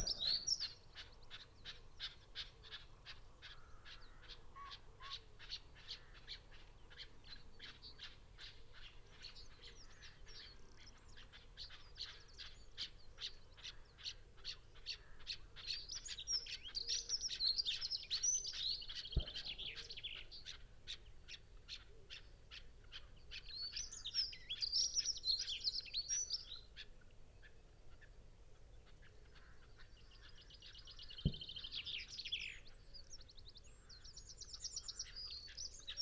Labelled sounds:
Red-legged Partridge (Alectoris rufa)
- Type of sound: call